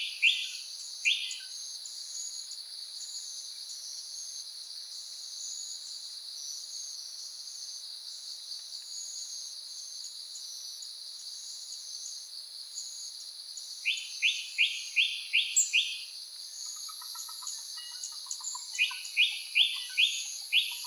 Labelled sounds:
Greater Racket-tailed Drongo (Dicrurus paradiseus)
- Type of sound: song